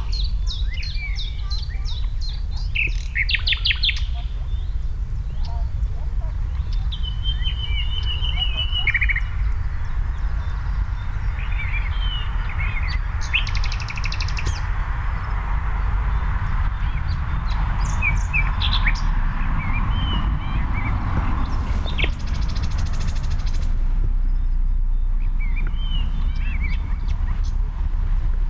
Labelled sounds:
Common Nightingale (Luscinia megarhynchos)
- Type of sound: song